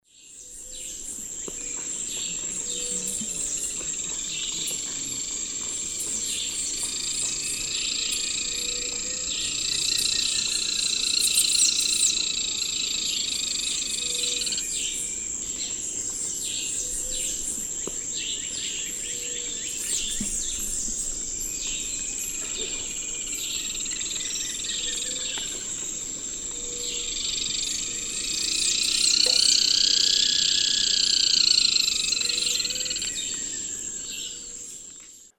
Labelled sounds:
Olivaceous Woodcreeper (Sittasomus griseicapillus)
- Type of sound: call
- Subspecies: aequatorialis
- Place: Manabí: Río Ayampe, Ecuador
- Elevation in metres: 50